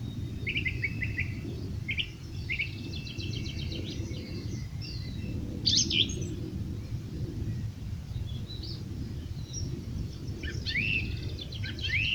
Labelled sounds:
Song Thrush (Turdus philomelos)
- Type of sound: song